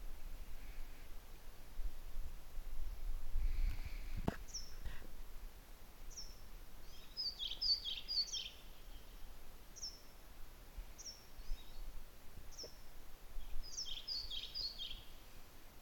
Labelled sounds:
European Pied Flycatcher (Ficedula hypoleuca)
- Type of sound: song